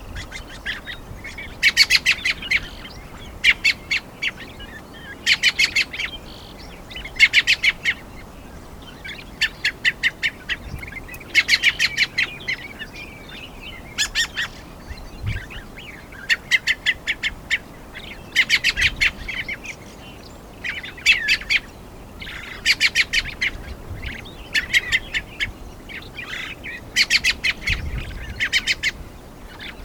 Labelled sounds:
Dusky Thrush (Turdus eunomus)